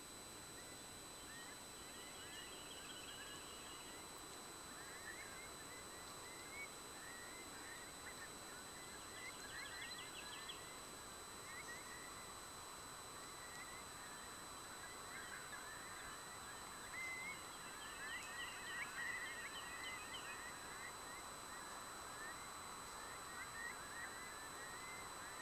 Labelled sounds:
Eurasian Curlew (Numenius arquata)